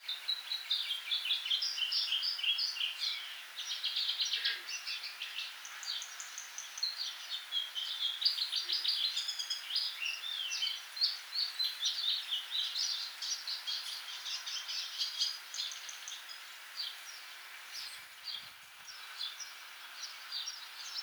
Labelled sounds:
Red-chested Swallow (Hirundo lucida)
- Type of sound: song
- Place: Almadies, Ngor, Dakar, Senegal
- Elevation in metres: 10
- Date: 2018-03-31 16:00
- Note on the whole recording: Singing from a telephone wire